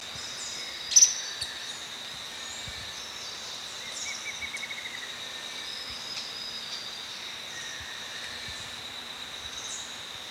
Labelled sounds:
Ochre-breasted Foliage-gleaner (Anabacerthia lichtensteini)
- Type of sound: call
- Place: Boa Nova humid area, Bahia, Brazil
- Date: 2004-02-05 09:00
- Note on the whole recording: ID certainty 90%. (Archiv. tape 308 side A track 10 seq. C)